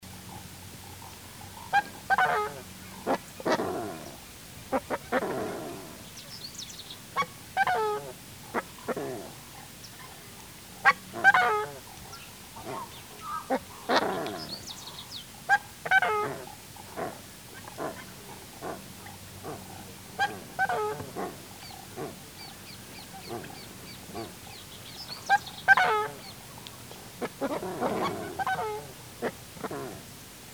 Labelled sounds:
Coscoroba Swan (Coscoroba coscoroba)
- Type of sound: duet
- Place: Salta: La Lagunilla, Argentina
- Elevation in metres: 1250
- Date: 2017-03-12 15:45